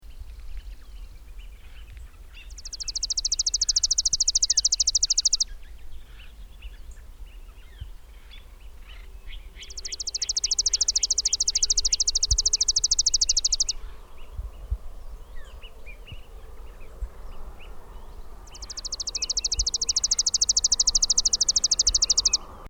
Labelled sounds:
Chipping Sparrow (Spizella passerina)
- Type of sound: song
- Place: Municipio de Galeana, Nuevo Leon, Mexico
- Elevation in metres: 2400
- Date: 2006-06-11 8:20